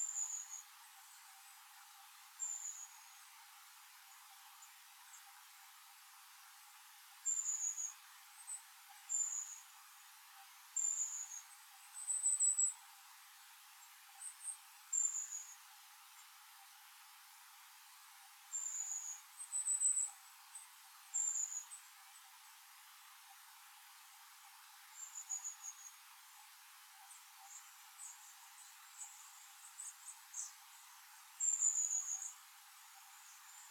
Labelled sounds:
Long-tailed Tit (Aegithalos caudatus)
- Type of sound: call